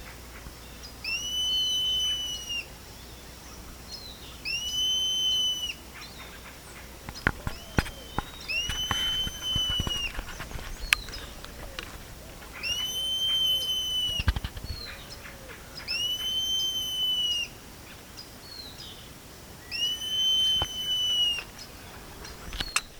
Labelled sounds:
Rusty-margined Flycatcher (Myiozetetes cayanensis)
- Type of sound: alarm call